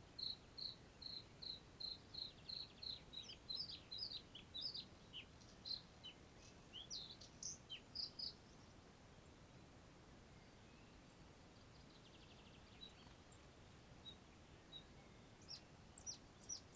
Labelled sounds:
Bluethroat (Luscinia svecica)
- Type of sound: song